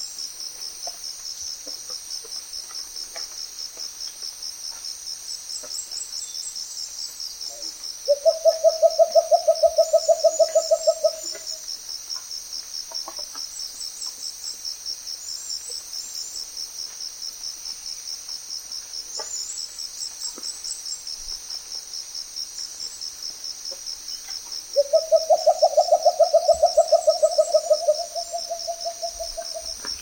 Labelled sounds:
Philippine Coucal (Centropus viridis)
- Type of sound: call
- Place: PICOP, Bislig, Mindanao, Philippines
- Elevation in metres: 160
- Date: 2015-01-24 10:30